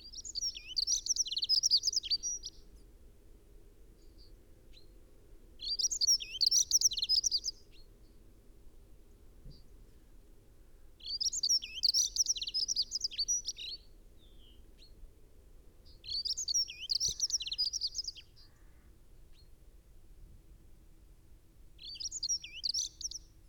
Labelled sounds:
Dunnock (Prunella modularis)
- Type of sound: song